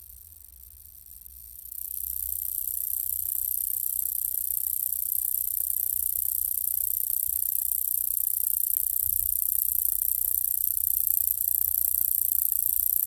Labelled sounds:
Heath Bushcricket (Gampsocleis glabra)
- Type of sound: calling song